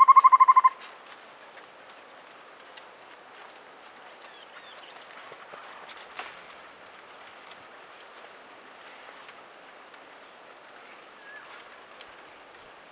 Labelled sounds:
White-browed Scimitar Babbler (Pomatorhinus schisticeps)